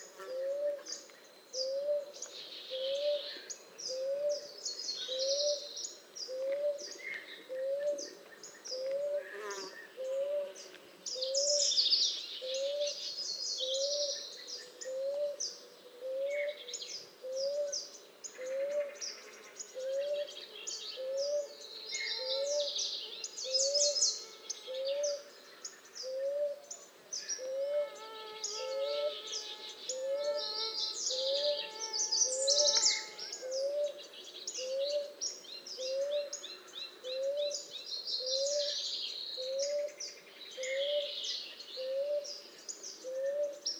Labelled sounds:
Common Ground Dove (Columbina passerina)
- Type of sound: song